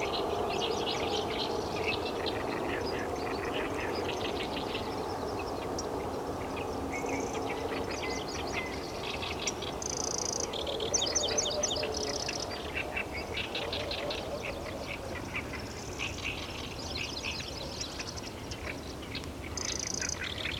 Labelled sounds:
Pallas's Grasshopper Warbler (Helopsaltes certhiola)
- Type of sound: song